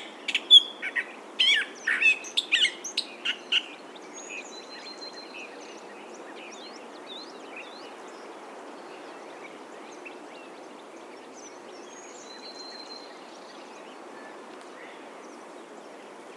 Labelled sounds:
Long-billed Thrasher (Toxostoma longirostre)
- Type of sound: song